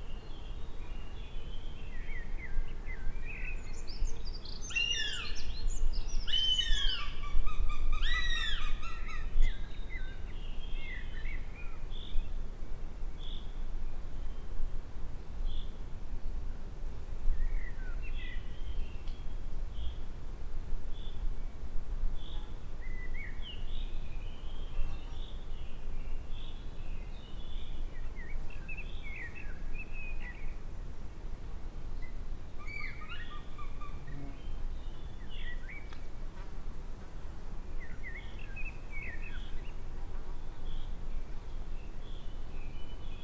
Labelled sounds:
Northern Goshawk (Accipiter gentilis)